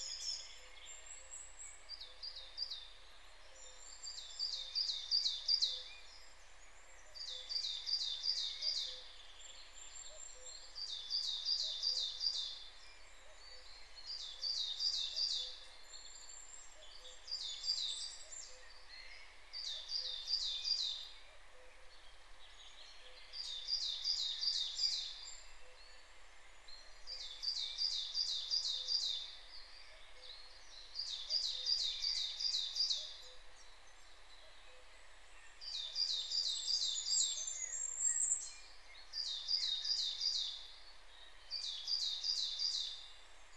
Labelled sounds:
Coal Tit (Periparus ater)